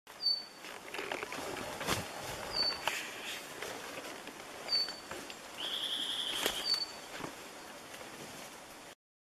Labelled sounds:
Black-collared Jay (Cyanolyca armillata)
- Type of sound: song
- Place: Ciudad Bolívar, Antioquia, Colombia
- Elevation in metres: 2700
- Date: 2016-08-07 07:30